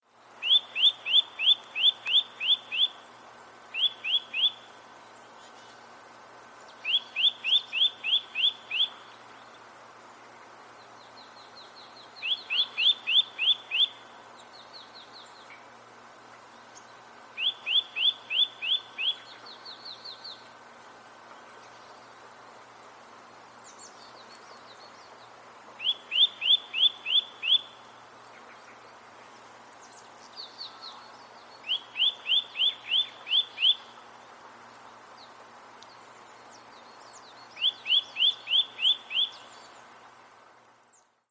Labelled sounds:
Eurasian Nuthatch (Sitta europaea)
- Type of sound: song
- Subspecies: amurensis
- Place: Gung Dong, Daejeon, South Korea
- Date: 2012-03-16 07:53